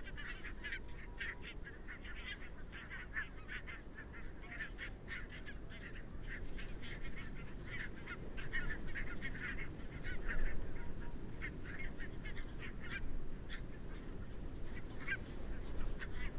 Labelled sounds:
Barnacle Goose (Branta leucopsis)